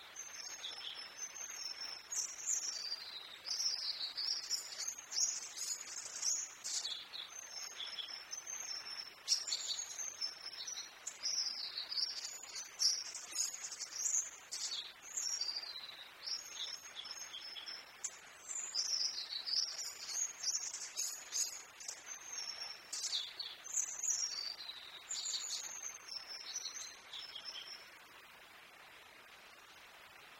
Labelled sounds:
Rufous-browed Flycatcher (Anthipes solitaris)